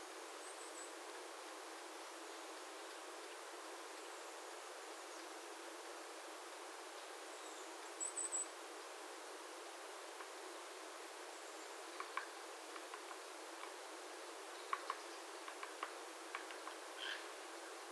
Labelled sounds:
Great Spotted Woodpecker (Dendrocopos major)